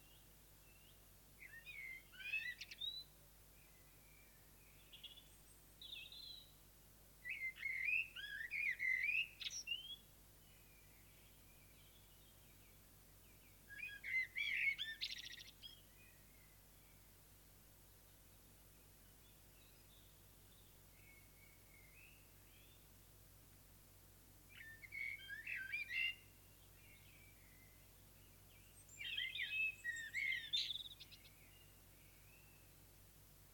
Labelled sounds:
Common Blackbird (Turdus merula)
- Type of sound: dawn song